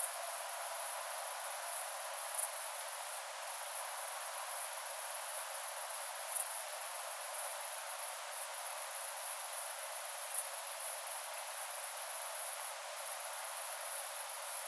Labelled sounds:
Tawny Owl (Strix aluco)
- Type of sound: song